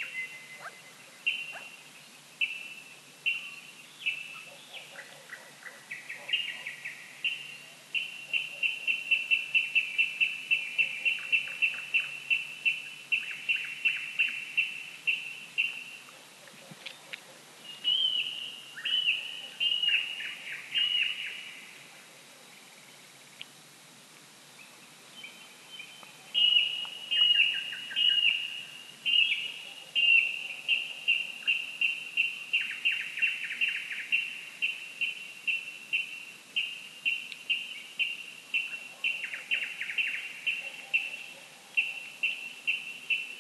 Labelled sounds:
Water Rail (Rallus aquaticus)
- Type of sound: song